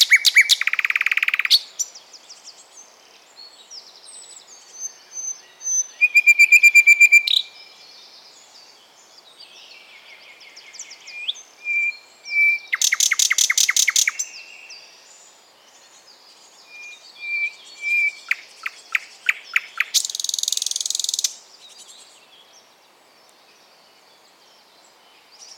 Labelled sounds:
Thrush Nightingale (Luscinia luscinia)
- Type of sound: song